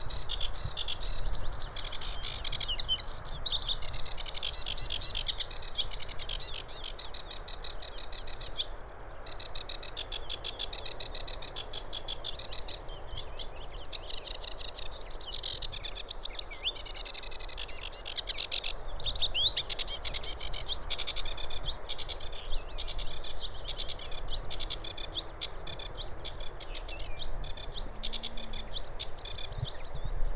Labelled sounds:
Sedge Warbler (Acrocephalus schoenobaenus)